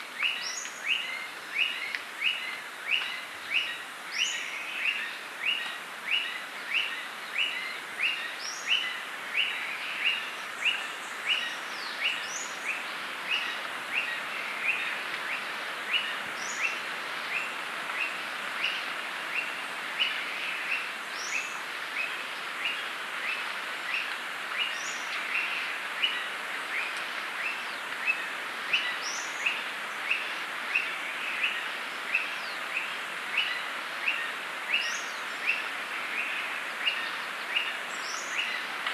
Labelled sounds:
Olivaceous Woodcreeper (Sittasomus griseicapillus)
- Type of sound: call